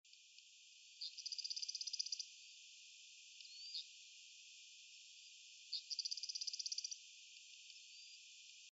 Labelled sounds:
Eastern Meadowlark (Sturnella magna)
- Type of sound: call
- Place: Ciudad Mier, Tamaulipas, Mexico
- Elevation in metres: 100
- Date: 2018-02-11 09:30